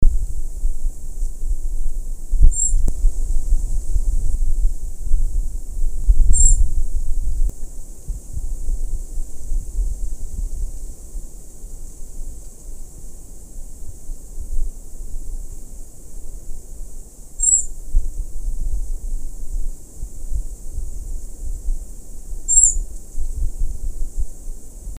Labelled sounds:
Chestnut-backed Tanager (Stilpnia preciosa)
- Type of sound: call
- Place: RPPN Prima Luna, Nova Trento, Santa Catarina, Brazil
- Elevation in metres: 960
- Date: 2010-06-13 11:30